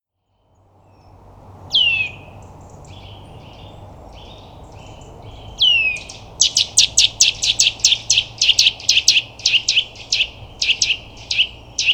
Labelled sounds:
Eurasian Nuthatch (Sitta europaea)
- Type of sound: call
- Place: Castelluccio Superiore, Province of Potenza, Basilicata, Italy
- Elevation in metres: 850
- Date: 2022-03-13 13:38